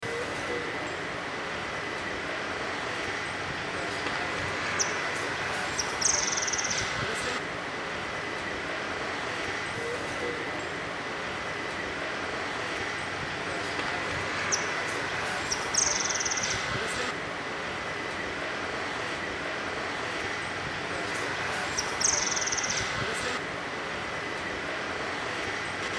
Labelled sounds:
White-throated Kingbird (Tyrannus albogularis)
- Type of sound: call, song
- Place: Viçosa, Minas Gerais, Brazil
- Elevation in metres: 800
- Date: 2012-09-23 15:00